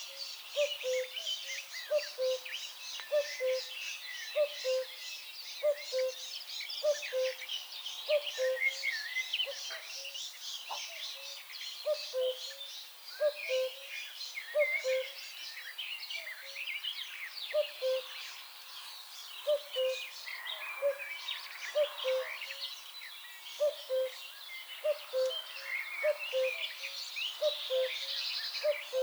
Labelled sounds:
Common Cuckoo (Cuculus canorus)